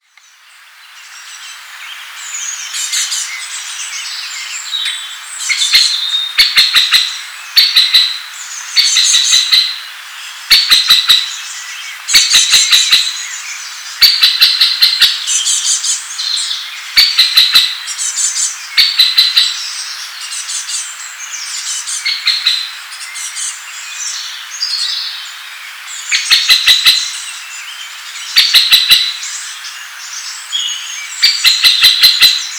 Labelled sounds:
Middle Spotted Woodpecker (Dendrocoptes medius)
- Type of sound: call
- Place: Ioannina (near Chionades), Epirus, Decentralized Administration of Epirus and Western Macedonia, Greece
- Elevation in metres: 1100
- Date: 2016-06-07 08:13